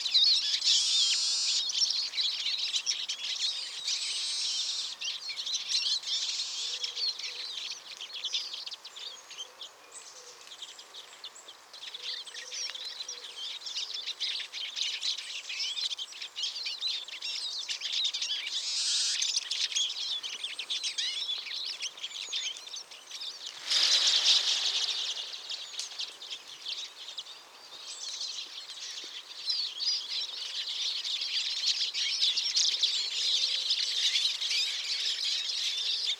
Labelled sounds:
Lesser Redpoll (Acanthis cabaret)